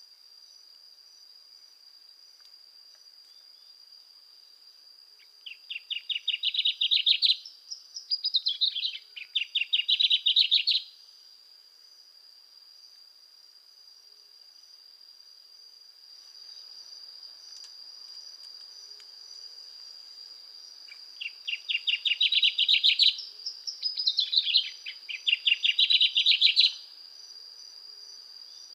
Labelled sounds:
Two-banded Warbler (Myiothlypis bivittata)